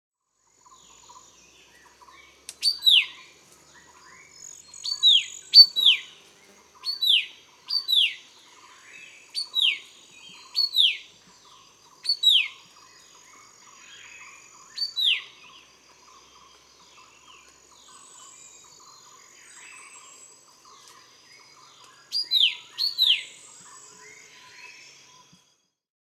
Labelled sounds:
Buff-breasted Babbler (Pellorneum tickelli)
- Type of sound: song
- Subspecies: tickelli
- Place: Fraser's Hill, Pahang, Malaysia
- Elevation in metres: 1200
- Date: 2019-09-15 10:00